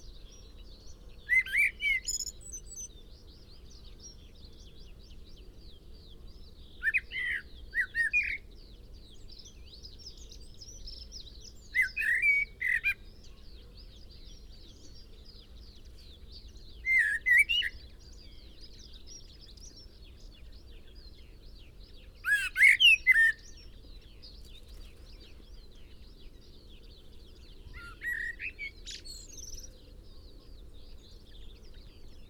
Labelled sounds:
Common Blackbird (Turdus merula)
- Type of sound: song